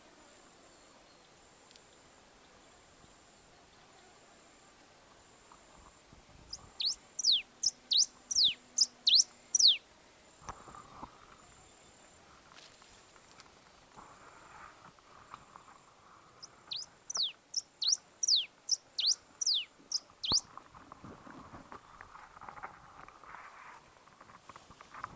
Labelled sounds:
Black-and-rufous Warbling Finch (Poospiza nigrorufa)
- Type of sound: song